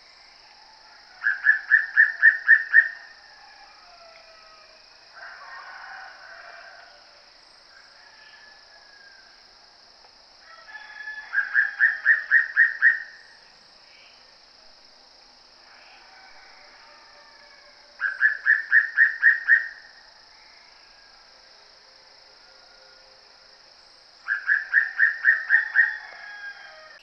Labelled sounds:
Azure-breasted Pitta (Pitta steerii)
- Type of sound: song